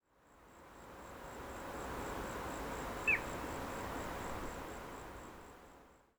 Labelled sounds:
Striated Heron (Butorides striata)
- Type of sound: call, flight call, nocturnal flight call
- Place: Tianlin Community, Shanghai, China
- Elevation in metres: 10
- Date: 2023-05-26 01:38